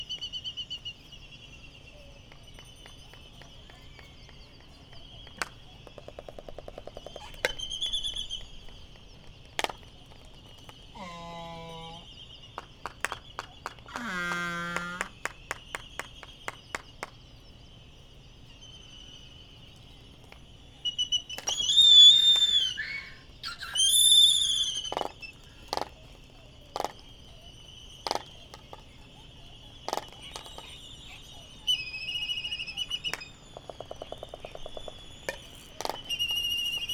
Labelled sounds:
Laysan Albatross (Phoebastria immutabilis)
- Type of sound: call
- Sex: female, male
- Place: Sand Island, Midway Atoll, United States
- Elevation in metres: 10
- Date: 2012-03-16 19:06
- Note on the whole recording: Laysan albatross soundscape ... not filtered ... open lavalier mics ... pair dancing ... windblast ... some meaty bill clappering